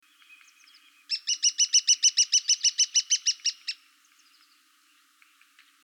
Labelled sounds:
Lesser Spotted Woodpecker (Dryobates minor)
- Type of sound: song
- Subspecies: hortorum
- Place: Forêt de Fontainebleau (near Fontainebleau), Seine-et-Marne, Île-de-France, France
- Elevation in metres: 140
- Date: 2016-02-25 11:00
- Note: Bird far away but focused in my parabola